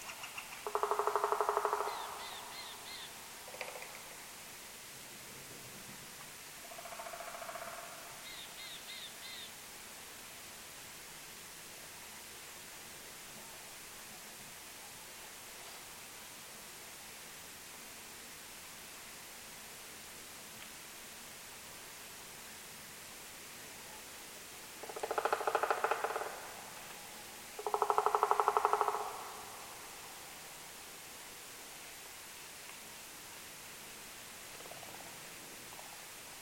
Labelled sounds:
Eurasian Three-toed Woodpecker (Picoides tridactylus)
- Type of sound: song